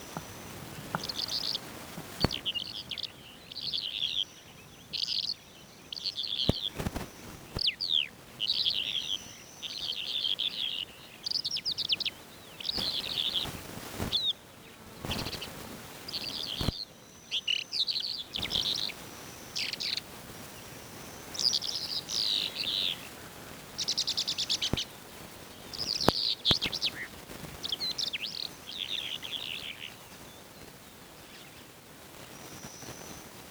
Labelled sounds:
Bimaculated Lark (Melanocorypha bimaculata)
- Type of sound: song
- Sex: male
- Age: adult
- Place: Birecik, Şanlıurfa, Turkey
- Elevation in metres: 750
- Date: 2023-05-10 07:00